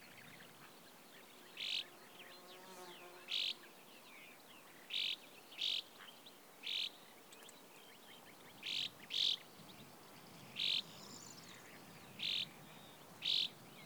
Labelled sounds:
Corn Bunting (Emberiza calandra)
- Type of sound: alarm call
- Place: Bessaparski Hills, Pazardzhik, Bulgaria
- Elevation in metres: 290
- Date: 2022-05-05 10:18